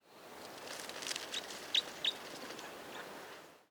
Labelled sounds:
Red Crossbill (Loxia curvirostra)
- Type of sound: flight call
- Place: Sääre, Torgu vald, Saaremaa, Estonia
- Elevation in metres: 10
- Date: 2023-10-24 08:30